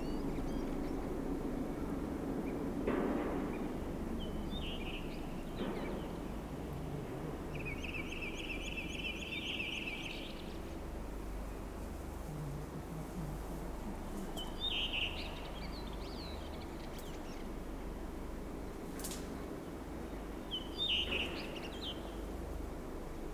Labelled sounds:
Redwing (Turdus iliacus)
- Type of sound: song